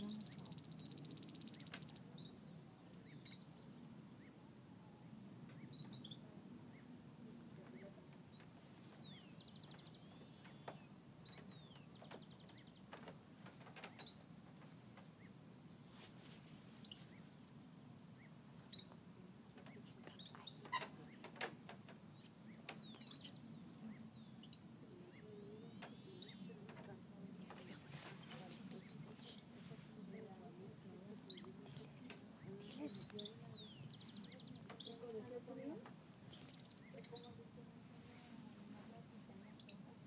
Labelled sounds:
Bogota Rail (Rallus semiplumbeus)
- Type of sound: song
- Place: Parque La Florida, Bogota, Colombia
- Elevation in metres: 3630
- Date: 2019-05-04 07:15
- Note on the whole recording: Zona de humedal. Adulto y su juvenil